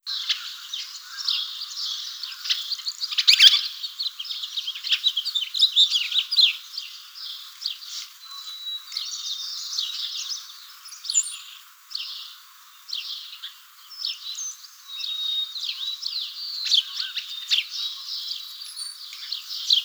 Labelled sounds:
Western Kingbird (Tyrannus verticalis)
- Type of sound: song
- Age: adult
- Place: Myrtle Point, Coos County, Oregon, United States
- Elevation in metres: 10
- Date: 2021-04-30 10:04